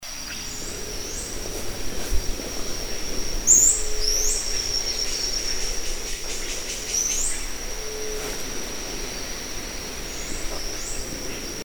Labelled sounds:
Hook-billed Hermit (Glaucis dohrnii)
- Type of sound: flight call, song
- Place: Camacan, Bahia, Brazil
- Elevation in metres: 190
- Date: 2020-08-03 08:30